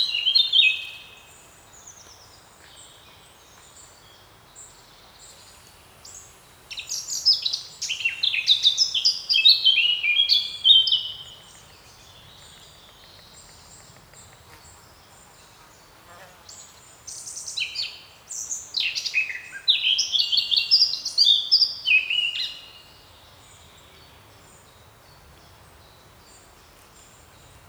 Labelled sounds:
Eurasian Blackcap (Sylvia atricapilla)
- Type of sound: song